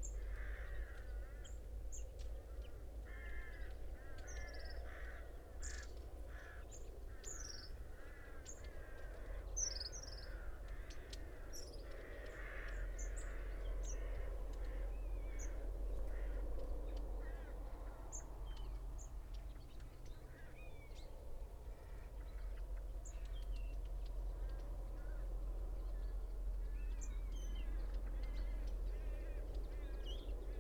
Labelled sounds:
Long-tailed Tit (Aegithalos caudatus)